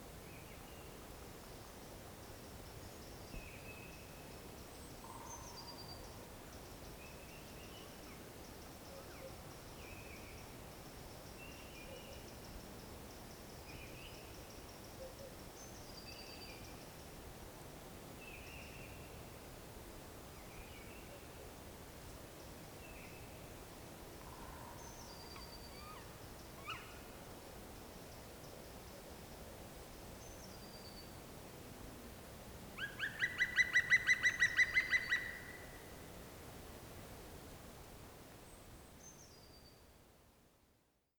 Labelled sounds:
Black Woodpecker (Dryocopus martius)
- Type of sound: song